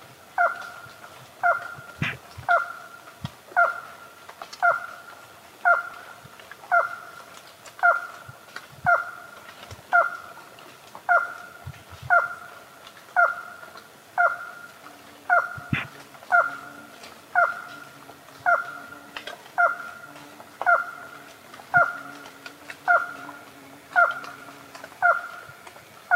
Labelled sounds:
Cryptic Forest Falcon (Micrastur mintoni)
- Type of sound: song